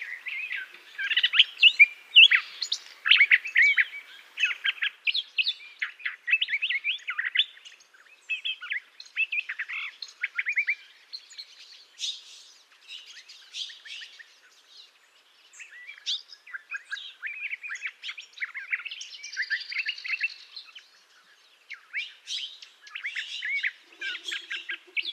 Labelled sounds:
Curve-billed Thrasher (Toxostoma curvirostre)
- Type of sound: song